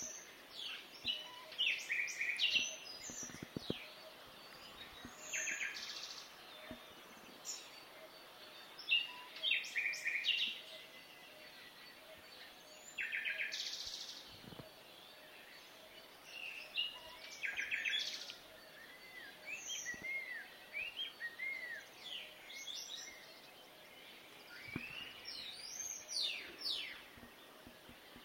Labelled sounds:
Common Nightingale (Luscinia megarhynchos)
- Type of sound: song